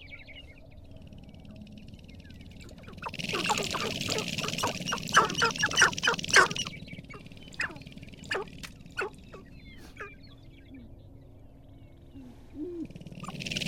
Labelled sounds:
Sharp-tailed Grouse (Tympanuchus phasianellus)
- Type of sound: lekking